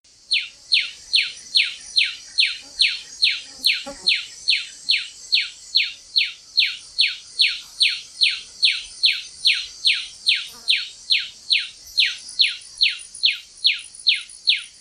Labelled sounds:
Red-eyed Puffback (Dryoscopus senegalensis)
- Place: Bakoumba, Lekoko, Haut-Ogooue, Gabon
- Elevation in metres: 550
- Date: 2021-03-17 15:00